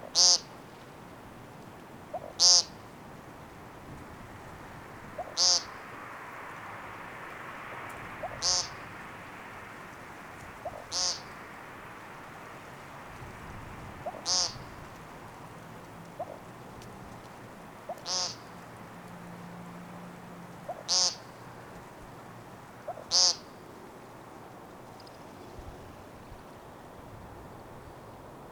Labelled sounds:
American Woodcock (Scolopax minor)